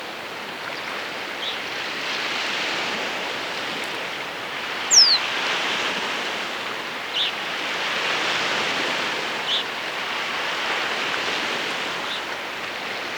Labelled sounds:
Common Reed Bunting (Emberiza schoeniclus)
- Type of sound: call
- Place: Rheindelta: Neuer Rhein Mündung, Hard, Vorarlberg, Austria
- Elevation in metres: 400
- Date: 2021-03-12 12:00
- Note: from recording unattended for a few minutes, windy